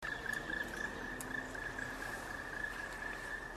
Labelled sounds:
Black Woodpecker (Dryocopus martius)
- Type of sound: flight call
- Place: Heiligenberg (Heidelberg), Karlsruhe, Baden-Württemberg, Germany
- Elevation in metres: 440
- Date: 2019-02-18 07:52